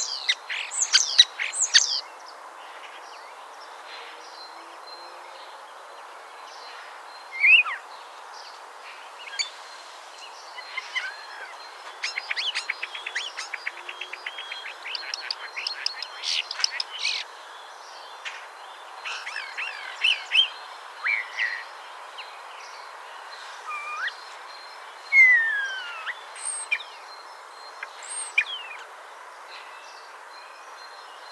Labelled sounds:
Common Starling (Sturnus vulgaris)
- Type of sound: song